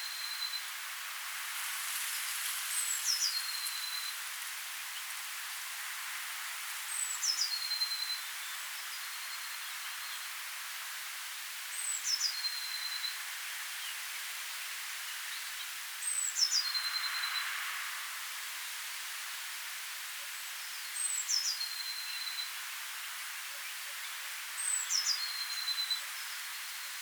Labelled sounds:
Eurasian Blue Tit (Cyanistes caeruleus)
- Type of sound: song